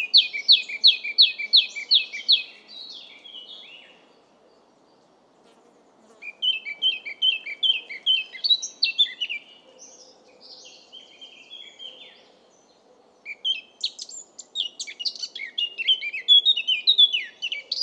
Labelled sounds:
Eurasian Blackcap (Sylvia atricapilla)
- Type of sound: song